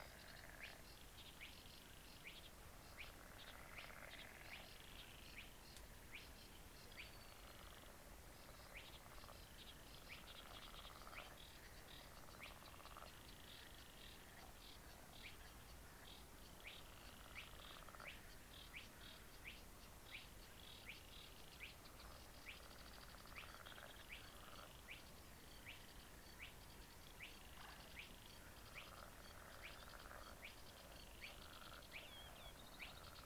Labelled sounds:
Baillon's Crake (Zapornia pusilla)
- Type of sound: song